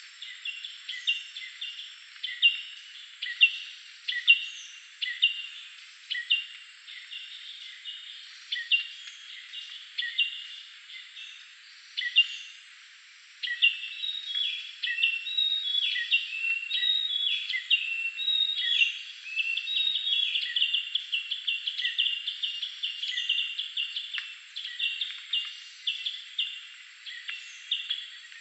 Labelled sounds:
Stripe-throated Wren (Cantorchilus leucopogon)
- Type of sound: call, song
- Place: Luis Vargas Torres (Cab. en Playa de Oro) (near Playa de Oro), Eloy Alfaro, Esmeraldas, Ecuador
- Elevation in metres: 90
- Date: 2019-11-06 09:30